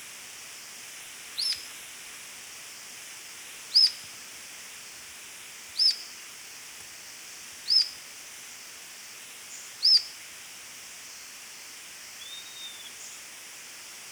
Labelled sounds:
Rough-legged Tyrannulet (Phyllomyias burmeisteri)
- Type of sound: call, song
- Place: Praia de Dois Rios, Ilha Grande, Angra dos Reis, Rio de Janeiro, Brazil
- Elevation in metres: 265
- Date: 1997-06-12 10:15